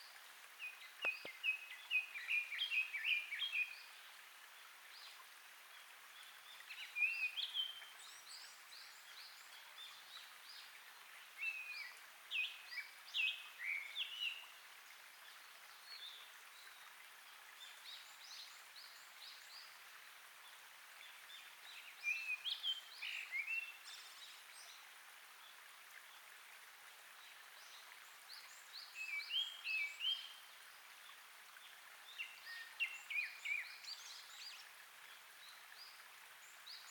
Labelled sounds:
Japanese Thrush (Turdus cardis)
- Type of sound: call
- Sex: male
- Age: adult
- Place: Yacho-no-mori, Karuizawa, Nagano Prefecture, Japan
- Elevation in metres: 1000
- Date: 2023-05-31 14:30